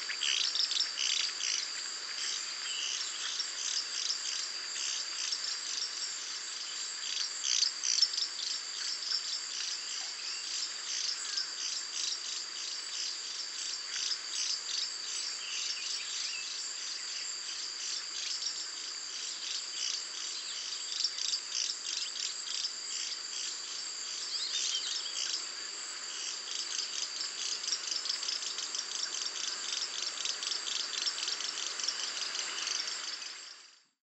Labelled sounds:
White-crested Helmetshrike (Prionops plumatus)
- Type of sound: call